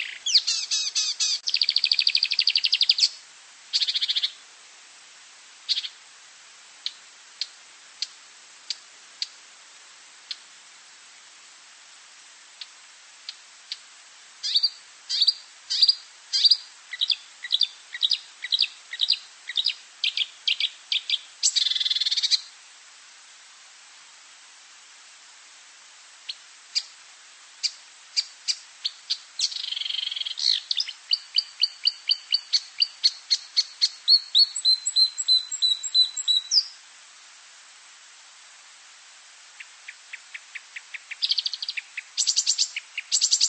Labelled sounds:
Marsh Warbler (Acrocephalus palustris)
- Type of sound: song